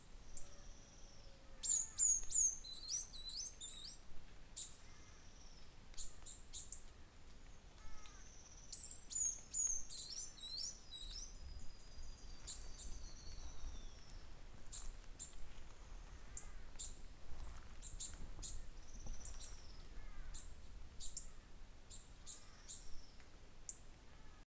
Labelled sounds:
Chestnut-headed Tanager (Thlypopsis pyrrhocoma)